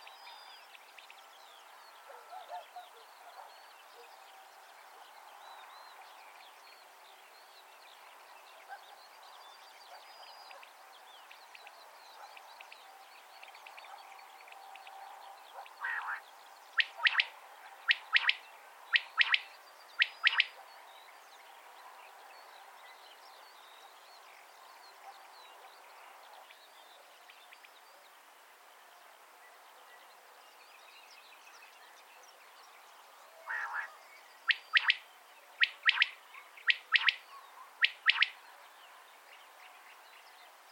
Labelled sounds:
Common Quail (Coturnix coturnix)
- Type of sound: song